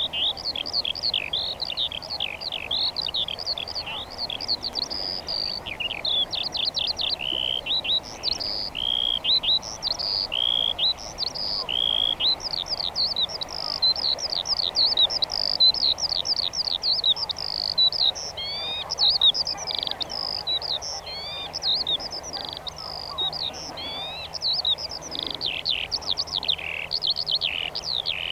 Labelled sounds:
Eurasian Skylark (Alauda arvensis)
- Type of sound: song